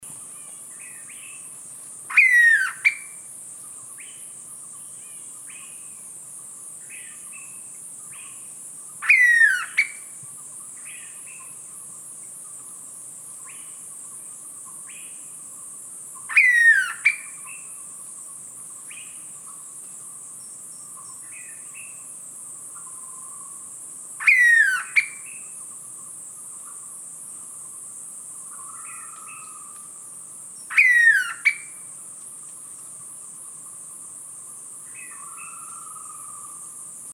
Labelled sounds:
Blue Pitta (Hydrornis cyaneus)
- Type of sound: song
- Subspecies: aurantiacus
- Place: Bokor National Park, Kampot Province, Cambodia
- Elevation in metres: 950
- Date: 2013-03-02 10:00